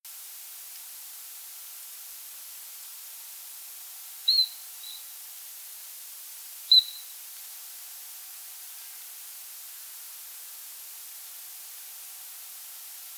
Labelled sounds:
Eurasian Coot (Fulica atra)
- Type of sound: flight call, nocturnal flight call, high-pitched flight call
- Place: Ida Gerhard, Netherlands
- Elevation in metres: 10
- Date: 2020-04-17 01:03